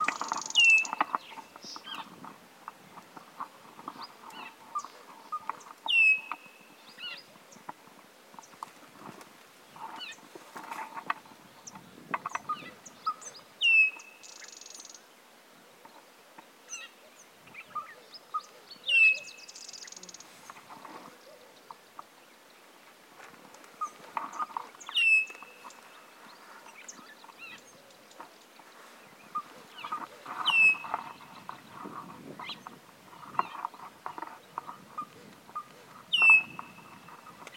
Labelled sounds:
Bokmakierie (Telophorus zeylonus)
- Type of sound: song
- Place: Klerksdorp, Southern DC, North West, South Africa
- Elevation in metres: 1300
- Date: 2016-06-23 11:30